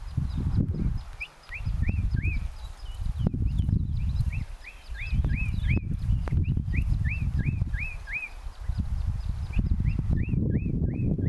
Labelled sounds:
Olive Bushshrike (Chlorophoneus olivaceus)
- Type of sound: call